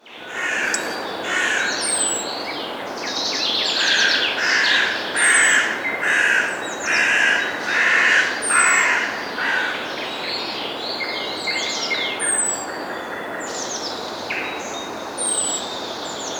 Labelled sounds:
European Robin (Erithacus rubecula)
- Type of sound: alarm call
- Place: Viikki-Vanhankaupunginlahti, Helsinki, Uusimaa, Finland
- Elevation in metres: 0
- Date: 2022-06-07 06:40
- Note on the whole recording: "Tick" and high-pitched "see" calls